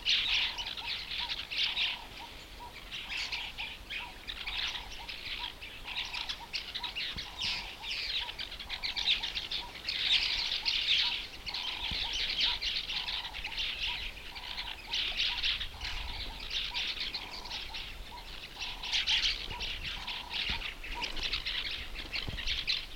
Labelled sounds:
South African Cliff Swallow (Petrochelidon spilodera)
- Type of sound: call